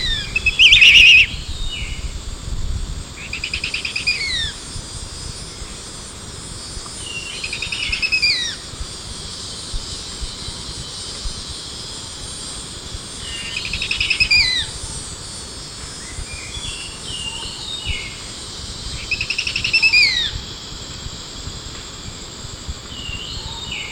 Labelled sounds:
Spotted Woodcreeper (Xiphorhynchus erythropygius)
- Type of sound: call